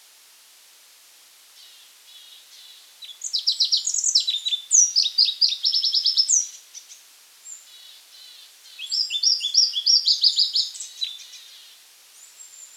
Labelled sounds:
Pallas's Leaf Warbler (Phylloscopus proregulus)
- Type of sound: song